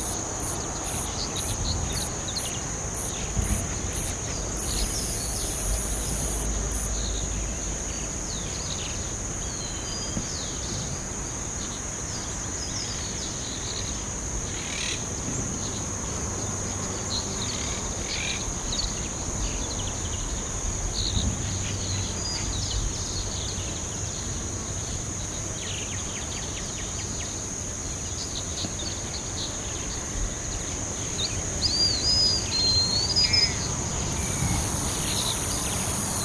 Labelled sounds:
White-naped Xenopsaris (Xenopsaris albinucha)
- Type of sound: song